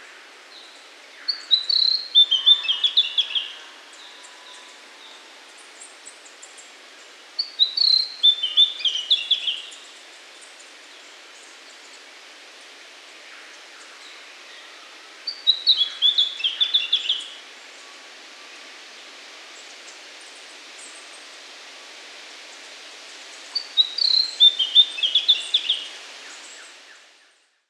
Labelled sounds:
Flame Robin (Petroica phoenicea)
- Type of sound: song